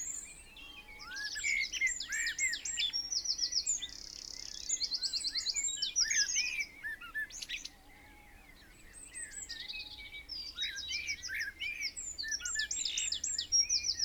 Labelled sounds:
Common Blackbird (Turdus merula)